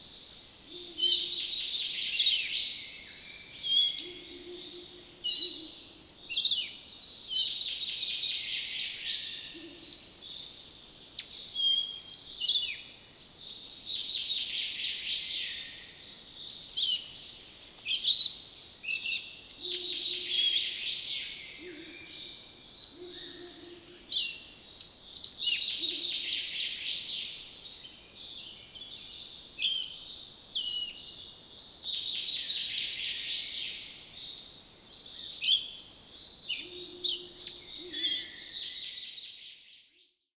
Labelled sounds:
Collared Flycatcher (Ficedula albicollis)